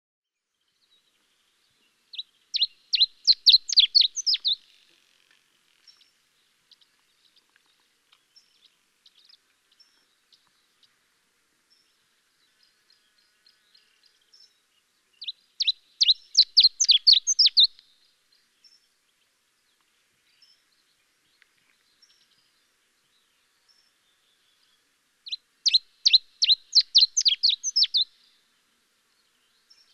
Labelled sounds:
Cape Bunting (Emberiza capensis)
- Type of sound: song
- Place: Skitteryskloof, Tangua, Western Cape, South Africa
- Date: 2017-09-18 12:00